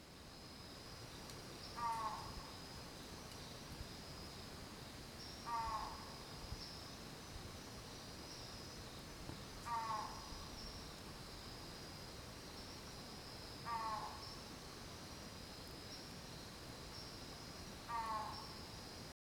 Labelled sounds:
Keel-billed Motmot (Electron carinatum)
- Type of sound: song
- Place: Talgua, Catacamas, Olancho, Honduras
- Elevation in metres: 400
- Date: 2012-12-07 16:00